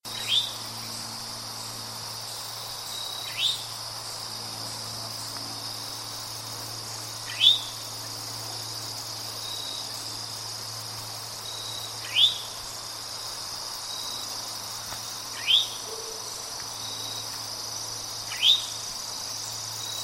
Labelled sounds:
Eastern Towhee (Pipilo erythrophthalmus)
- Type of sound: call
- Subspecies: erythrophthalmus
- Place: Brinton Brook Sanctuary, Croton, New York, United States
- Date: 2012-09-29 16:50